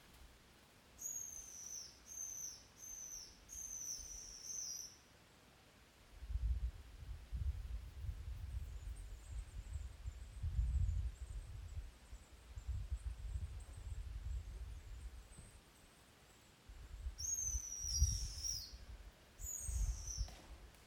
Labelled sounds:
Plain Swift (Apus unicolor)
- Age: adult, juvenile
- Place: Tenerife (near Vilaflor), Santa Cruz de Tenerife, Canarias, Spain
- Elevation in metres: 1500
- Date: 2021-08-04 20:00